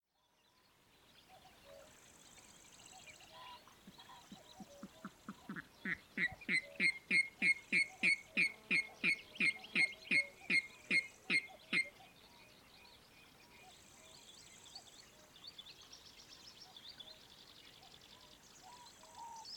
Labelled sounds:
Brown-cheeked Rail (Rallus indicus)
- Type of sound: song
- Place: Muraviovka Park, Russian Federation
- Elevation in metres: 120
- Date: 2016-05-25 09:30
- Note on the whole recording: Unfortunately some noise interference by cellphone